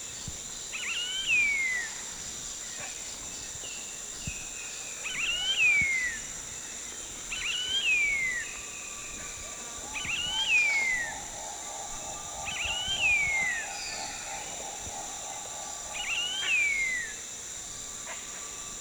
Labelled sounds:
Honeyguide Greenbul (Baeopogon indicator)
- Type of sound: song